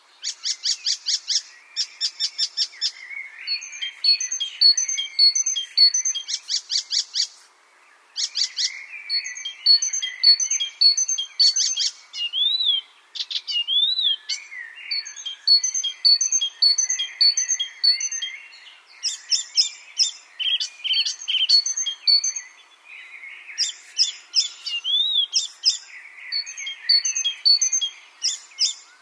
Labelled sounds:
Icterine Warbler (Hippolais icterina)
- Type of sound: song